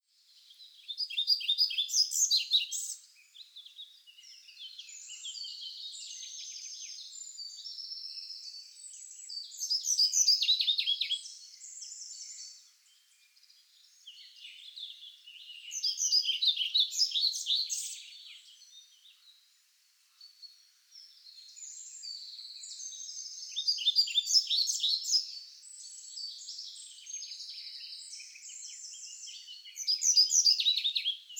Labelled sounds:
European Pied Flycatcher (Ficedula hypoleuca)
- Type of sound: song
- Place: Kreisfreie Stadt Karlsruhe (near Karlsruhe), Karlsruhe, Baden-Württemberg, Germany
- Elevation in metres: 120
- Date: 2021-05-15 06:30